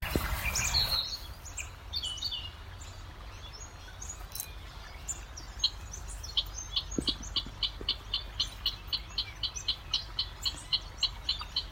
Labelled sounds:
Lewin's Rail (Lewinia pectoralis)
- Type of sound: call
- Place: Happy Valley/Reynella East Wetlands (near Happy Valley), City of Onkaparinga, South Australia, Australia
- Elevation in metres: 110
- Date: 2019-10-17 05:30